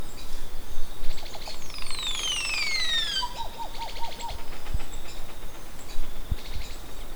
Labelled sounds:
Crested Oropendola (Psarocolius decumanus)
- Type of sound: song
- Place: Engenho da Serra, Itamonte, Minas Gerais, Brazil
- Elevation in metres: 1400
- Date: 2019-07-30 17:30